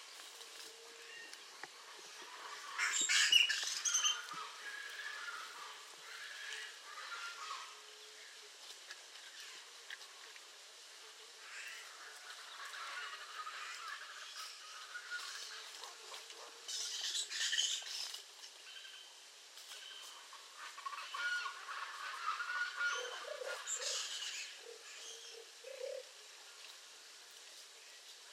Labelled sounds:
Mexican Cacique (Cassiculus melanicterus)
- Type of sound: call